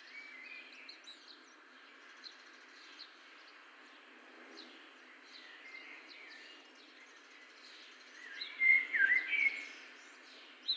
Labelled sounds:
Common Blackbird (Turdus merula)